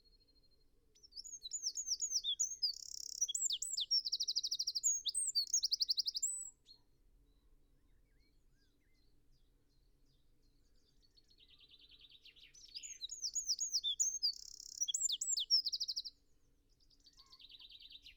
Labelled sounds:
Eurasian Wren (Troglodytes troglodytes)
- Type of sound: song